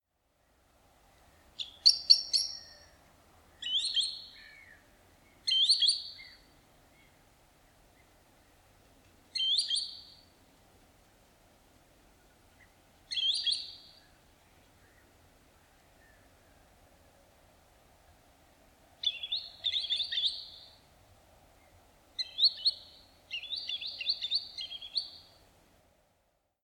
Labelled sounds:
Green Sandpiper (Tringa ochropus)
- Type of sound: call
- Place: Rönnholmen, Västerbottens län, Sweden
- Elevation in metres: 0
- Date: 2020-04-23 21:30